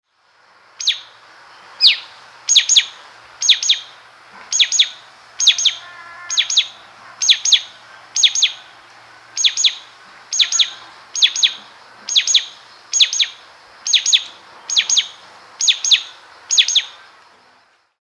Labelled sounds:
Mountain Bulbul (Ixos mcclellandii)
- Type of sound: call
- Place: Phulchowki, Nepal
- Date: 2001-03-29